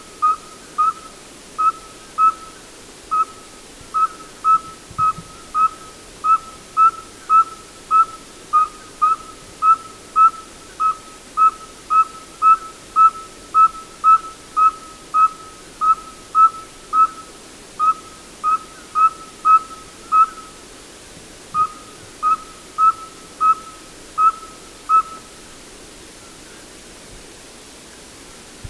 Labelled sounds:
Northern Saw-whet Owl (Aegolius acadicus)
- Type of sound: song